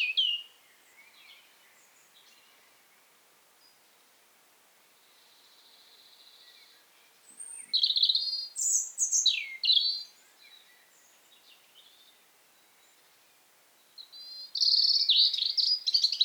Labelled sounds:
European Robin (Erithacus rubecula)
- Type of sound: song